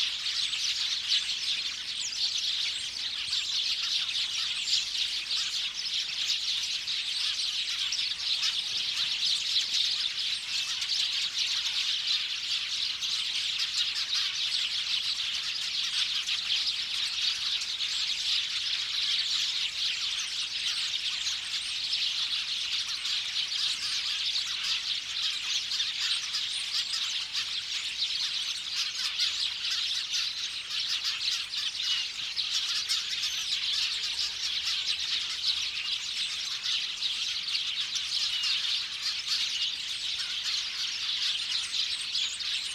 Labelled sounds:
Eurasian Tree Sparrow (Passer montanus)